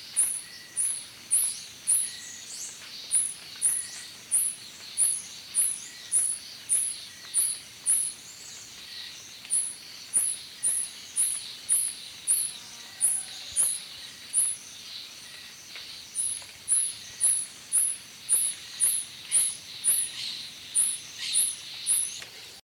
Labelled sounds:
Blue-chinned Sapphire (Chlorestes notata)
- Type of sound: song